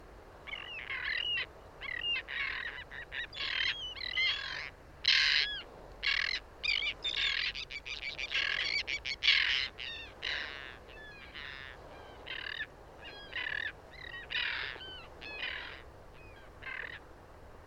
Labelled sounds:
Royal Tern (Thalasseus maximus)
- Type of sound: flight call
- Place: Ahome, Sinaloa, Mexico
- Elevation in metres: 0
- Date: 2020-01-28 09:30